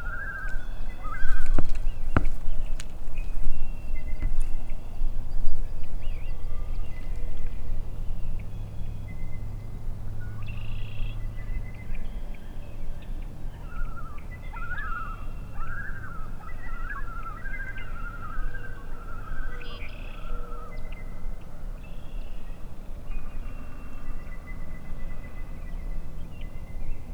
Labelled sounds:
Common Loon (Gavia immer)